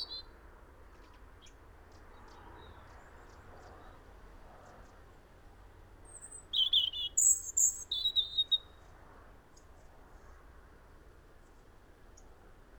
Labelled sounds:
European Robin (Erithacus rubecula)
- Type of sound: song